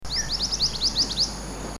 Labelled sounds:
Scarlet Minivet (Pericrocotus speciosus)
- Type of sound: flight call
- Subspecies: flammifer
- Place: Banding Dam area, logging road, Perak, Malaysia
- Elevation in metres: 322
- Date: 2010-09-04 09:40